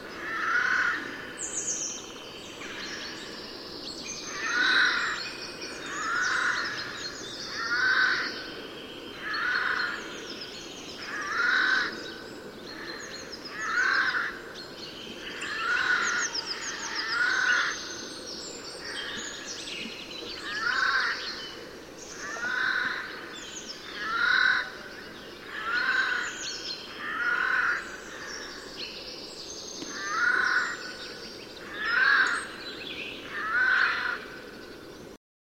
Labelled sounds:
Eurasian Jay (Garrulus glandarius)
- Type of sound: call